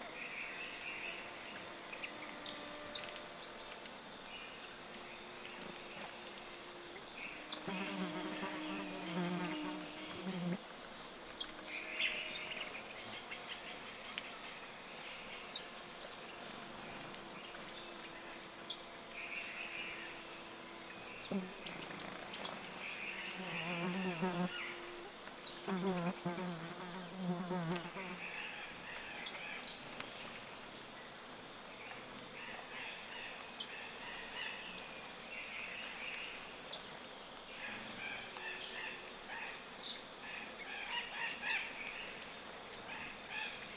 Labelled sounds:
Half-collared Sparrow (Arremon semitorquatus)
- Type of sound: canto